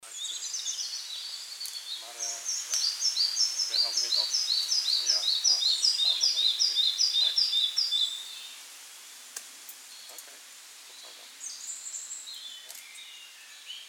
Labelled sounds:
Red-breasted Flycatcher (Ficedula parva)
- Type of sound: song
- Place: Castricum, Castricum, Noord-Holland, Netherlands
- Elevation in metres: 20
- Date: 2014-05-25 09:08